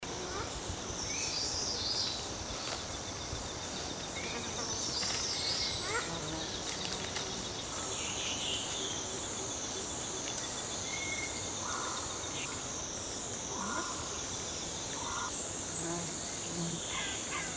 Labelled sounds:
Silver Pheasant (Lophura nycthemera)
- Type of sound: call
- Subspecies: annamensis
- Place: east of Ho Tuyen Lam Lake, Dalat Plateau, Lam Ha District, Lâm Đồng, Vietnam
- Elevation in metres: 1500
- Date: 2014-03-09 09:23
- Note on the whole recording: Although hard to hear, there are very calls of the male on this track, only 7m from me, coming to drink at a stream. The bird also did the wing-whur display but it was so quiet that it could not be heard